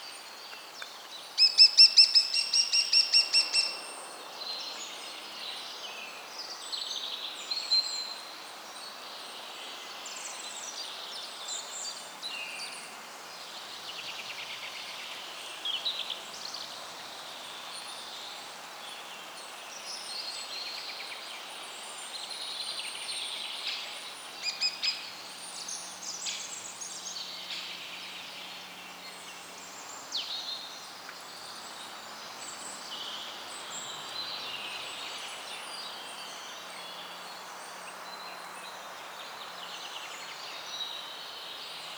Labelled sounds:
Lesser Spotted Woodpecker (Dryobates minor)
- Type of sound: song